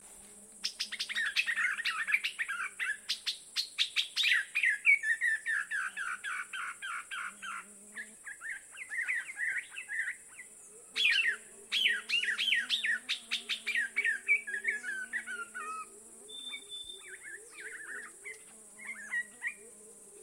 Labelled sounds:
Grey-headed Bristlebill (Bleda canicapillus)
- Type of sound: song
- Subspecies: canicapillus
- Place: Station scientifique de Lamto, Ivory Coast
- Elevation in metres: 80
- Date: 2017-02-12 07:30
- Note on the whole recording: In a small forest patch